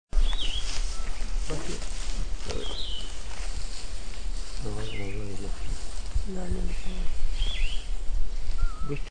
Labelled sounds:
Yellow-throated Vireo (Vireo flavifrons)
- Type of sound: song
- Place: Napo: V.Sumaco: "Wild Sumaco Lodge" (500 m N), Ecuador
- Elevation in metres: 1500
- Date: 2017-01-23 08:00
- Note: Bird located by contact call. A recording of the species' song was played back. The bird responded by singing, which is what I recorded